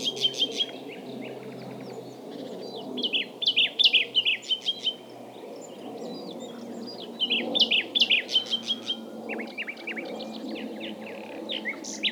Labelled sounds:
Common Nightingale (Luscinia megarhynchos)
- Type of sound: song